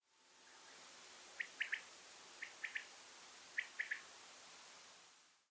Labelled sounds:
Common Quail (Coturnix coturnix)
- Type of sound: nocturnal flight call
- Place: Lunteren, Ede, Gelderland, Netherlands
- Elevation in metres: 10
- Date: 2020-06-10 03:00